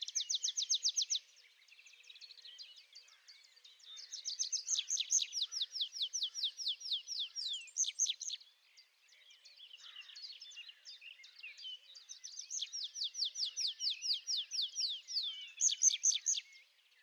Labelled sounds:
Tree Pipit (Anthus trivialis)
- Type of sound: song